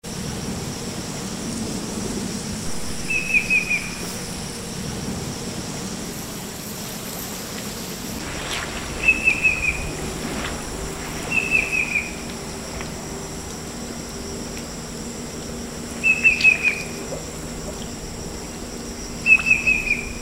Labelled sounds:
Banded Bay Cuckoo (Cacomantis sonneratii)
- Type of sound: song
- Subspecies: fasciolatus
- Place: Lower Kinabatangan River, Sabah, Borneo, Malaysia
- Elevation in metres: 10
- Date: 2009-08-07
- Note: Singing from a lone tree next to the river. It flew across the river over our heads to the other side after some playback. Playback was used after this was recorded